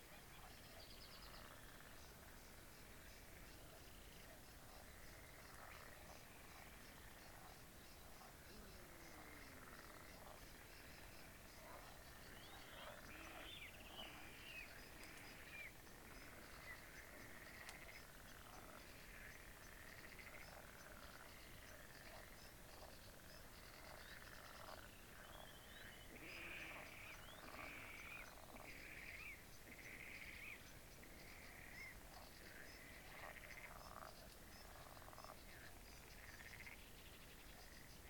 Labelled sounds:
Baillon's Crake (Zapornia pusilla)
- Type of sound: song